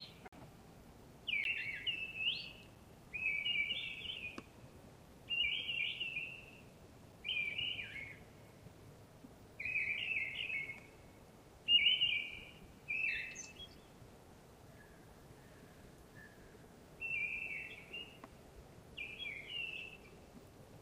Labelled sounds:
Mistle Thrush (Turdus viscivorus)
- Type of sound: song
- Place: Dahme-Spreewald (near Heidesee), Brandenburg, Germany
- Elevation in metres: 50
- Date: 2015-02-11 08:25